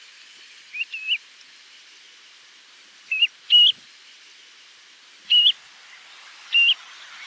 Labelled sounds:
Common Ringed Plover (Charadrius hiaticula)
- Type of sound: flight call
- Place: Trappola marsh, Alberese, Grosseto, Italy
- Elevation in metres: 0
- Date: 2005-10-15 05:30